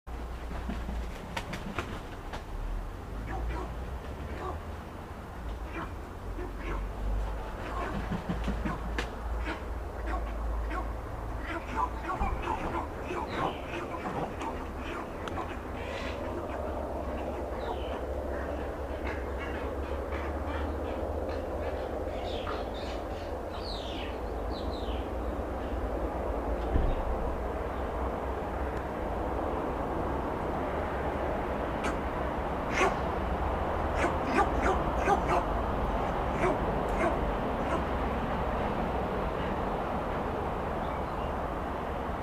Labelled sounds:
Northern Bald Ibis (Geronticus eremita)
- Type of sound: call
- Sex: female, male
- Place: frontera, cádiz, andalucía, Spain
- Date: 2017-03-01